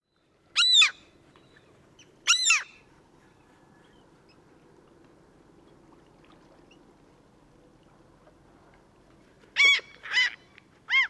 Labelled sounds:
Common Gull (Larus canus)
- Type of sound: call, flight call
- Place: Holm, Øksnes, Nordland, Norway
- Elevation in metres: 0
- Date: 2021-06-12 16:20
- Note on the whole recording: At 0:09 harassed by Arctic Terns